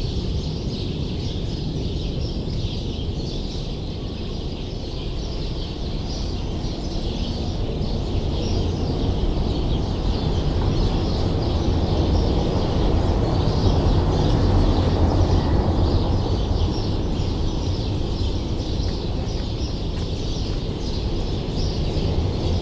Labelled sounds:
House Sparrow (Passer domesticus)
- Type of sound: song